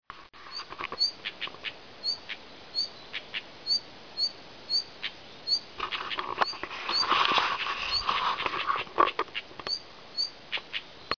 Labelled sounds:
Himalayan Bluetail (Tarsiger rufilatus)
- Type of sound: alarm call
- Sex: female
- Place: Lianhuashan, Ganan, Gansu, China
- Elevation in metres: 3200
- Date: 2012-07-27 09:30
- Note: fledglings around